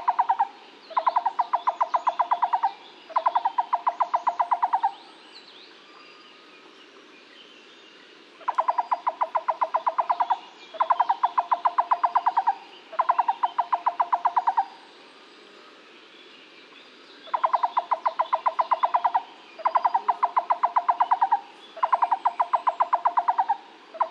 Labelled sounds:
Chinese Barbet (Psilopogon faber)
- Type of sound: song